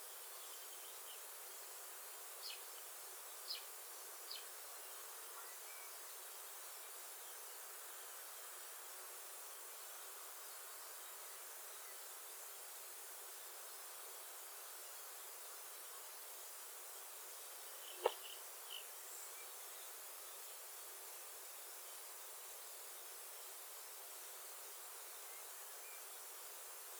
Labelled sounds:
Eurasian Tree Sparrow (Passer montanus)